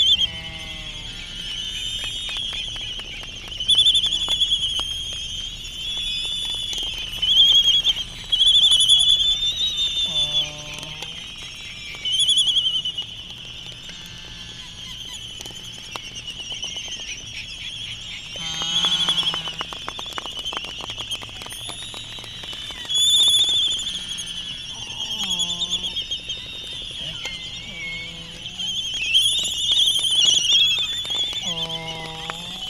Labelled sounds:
Laysan Albatross (Phoebastria immutabilis)